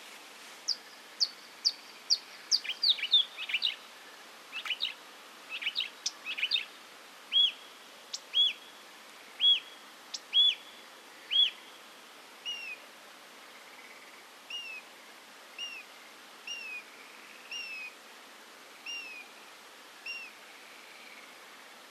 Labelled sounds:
Marsh Warbler (Acrocephalus palustris)
- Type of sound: song